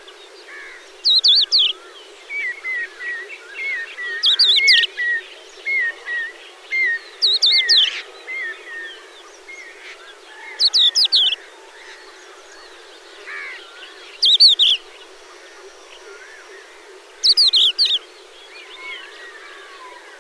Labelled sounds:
Malabar Lark (Galerida malabarica)
- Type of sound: call